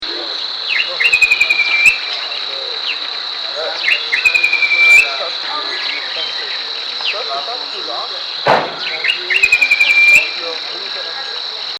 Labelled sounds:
Bocage's Bushshrike (Chlorophoneus bocagei)
- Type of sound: call
- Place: Buhoma1, Bwindi Impenetrable Forest, Uganda
- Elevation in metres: 1481
- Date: 2010-06-14 08:30